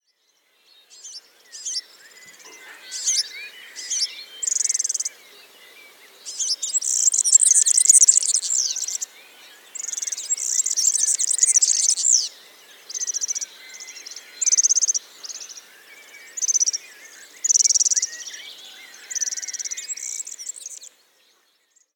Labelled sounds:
European Serin (Serinus serinus)
- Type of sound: call, song
- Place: Avesa, Verona, Veneto, Italy
- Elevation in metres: 100
- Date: 2019-04-07 07:00